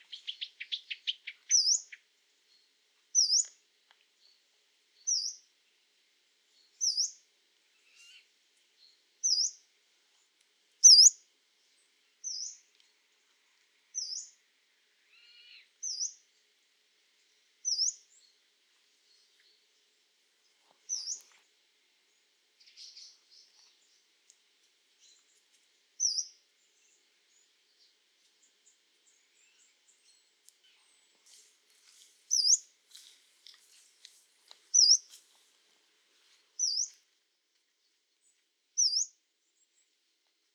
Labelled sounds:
Yellow-browed Warbler (Phylloscopus inornatus)
- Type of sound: call
- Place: Armorique Natural Regional Park (near Ouessant), Finistère, Bretagne, France
- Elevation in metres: 30
- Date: 2018-11-01 14:00